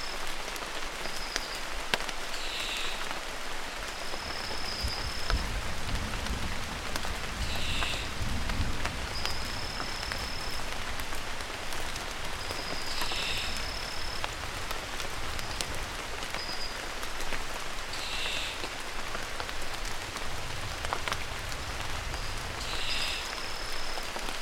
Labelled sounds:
Willard's Sooty Boubou (Laniarius willardi)
- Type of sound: call